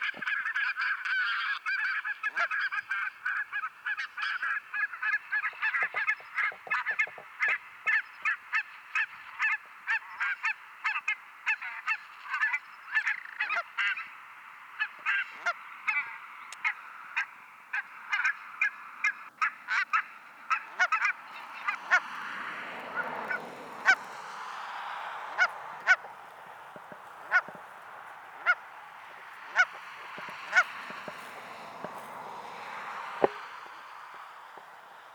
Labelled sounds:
Barnacle Goose (Branta leucopsis)